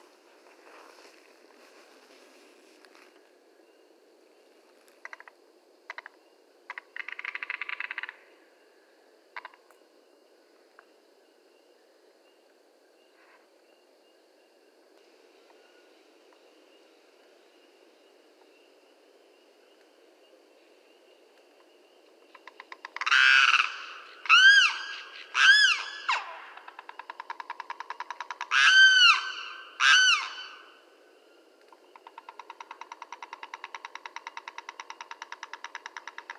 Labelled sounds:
Limpkin (Aramus guarauna)
- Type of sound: call